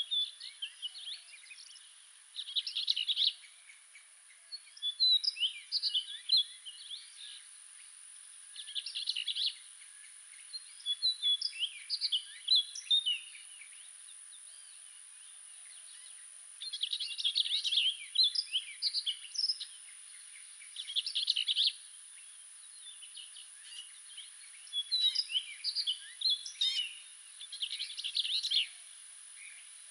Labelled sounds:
Bell's Vireo (Vireo bellii)
- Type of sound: song